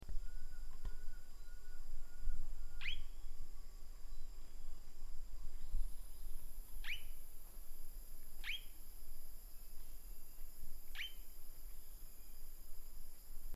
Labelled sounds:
Blue-rumped Manakin (Lepidothrix isidorei)
- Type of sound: call
- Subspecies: isidorei
- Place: Wildsumaco, 5km NW Guagua Sumaco, Napo, Ecuador
- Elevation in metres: 1400
- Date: 2009-10-31 08:41